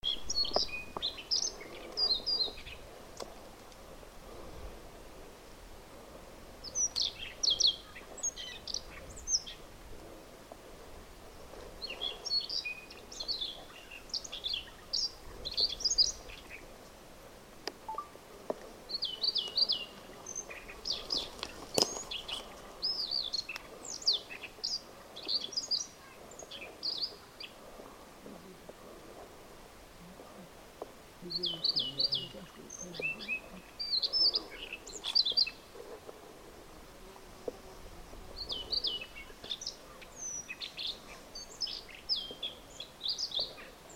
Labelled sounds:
Siberian Rubythroat (Calliope calliope)
- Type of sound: song
- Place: Shar Guy, Mongolia
- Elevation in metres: 1800
- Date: 2018-06-08 07:00